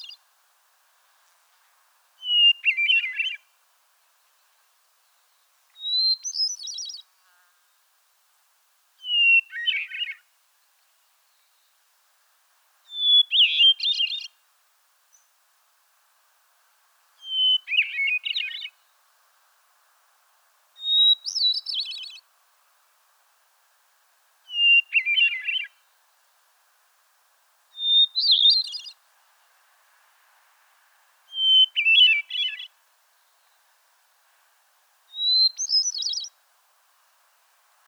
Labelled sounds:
Hermit Thrush (Catharus guttatus)
- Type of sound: song